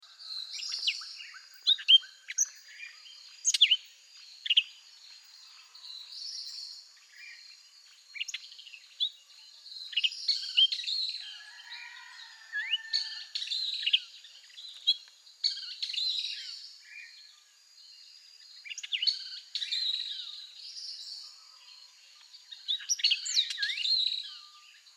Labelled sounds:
Hooded Oriole (Icterus cucullatus)
- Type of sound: dawn song
- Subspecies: nelsoni
- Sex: male
- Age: adult, uncertain
- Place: Arroyo La Aduana, Álamos, Sonora, Mexico
- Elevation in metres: 500
- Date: 2019-07-23 04:55
- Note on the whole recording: not seen; singing from a palm tree; a.k.a. I. c. restrictus